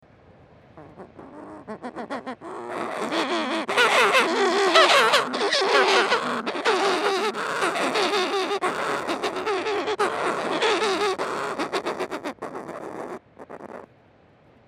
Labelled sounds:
Short-tailed Shearwater (Ardenna tenuirostris)
- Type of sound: song
- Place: Neck Game Reserve, Bruny Island, Tasmania, Australia
- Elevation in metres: 10
- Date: 2016-01-21 22:30
- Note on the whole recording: 'song' from the same bird as in XC301427, as it sat in its burrow on a steep slope well above the water. See in the spotlight shortly before this recording was made. Recording made with the mic placed near the mouth of the burrow